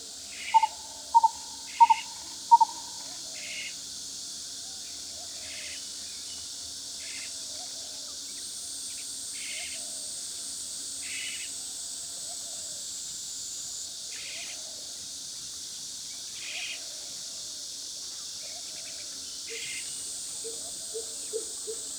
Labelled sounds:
Lesser Coucal (Centropus bengalensis)
- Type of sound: song